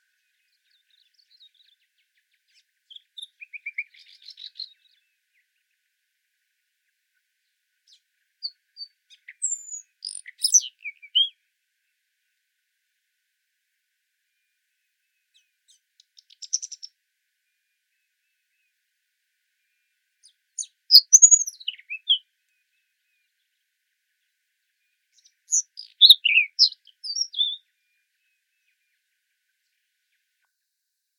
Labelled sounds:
Sabota Lark (Calendulauda sabota)
- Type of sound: song
- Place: Faan Meintjes Nature Reserve (near Klerksdorp), Southern DC, North West, South Africa
- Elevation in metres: 1400
- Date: 2018-11-03 10:00
- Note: Calling from top of tree. I recognise Cardinal Woodpecker being mimicked